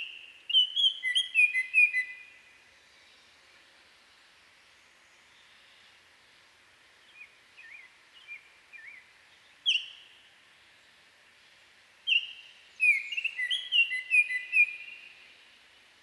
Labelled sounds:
Baltimore Oriole (Icterus galbula)
- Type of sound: song